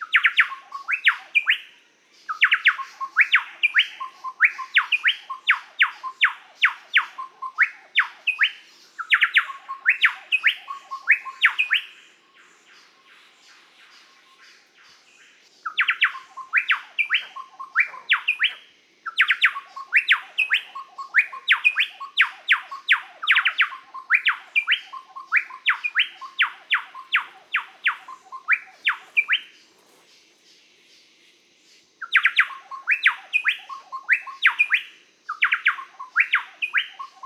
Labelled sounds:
Chowchilla (Orthonyx spaldingii)
- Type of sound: song